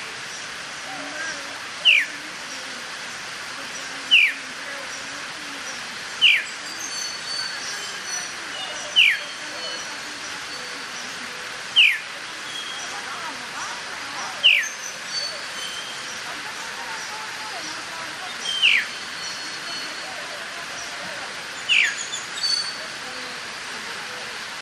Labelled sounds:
Red-legged Thrush (Turdus plumbeus)
- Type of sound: call